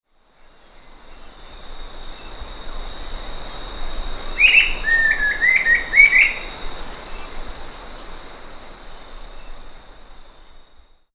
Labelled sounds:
Lesser Necklaced Laughingthrush (Garrulax monileger)
- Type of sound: song
- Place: Tam Dao, Vietnam
- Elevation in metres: 800